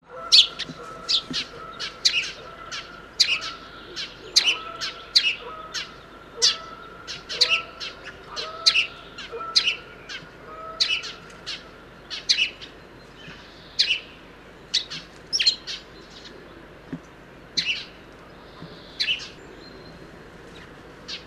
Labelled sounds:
Eurasian Tree Sparrow (Passer montanus)
- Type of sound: call
- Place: Nävekvarn, Nyköping Municipality, Södermanlands län, Sweden
- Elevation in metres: 40
- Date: 2020-04-10 05:00